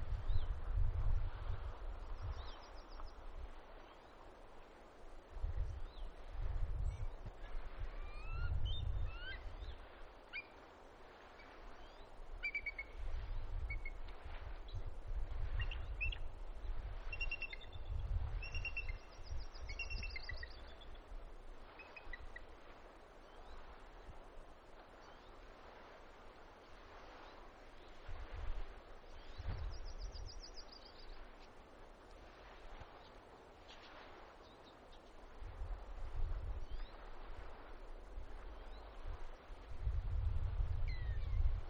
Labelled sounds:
Bald Eagle (Haliaeetus leucocephalus)
- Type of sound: call